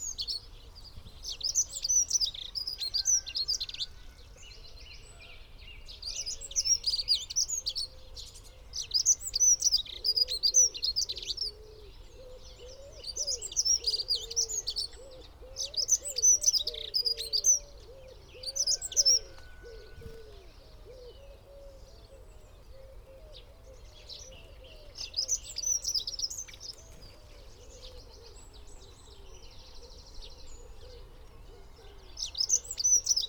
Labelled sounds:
Dunnock (Prunella modularis)
- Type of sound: song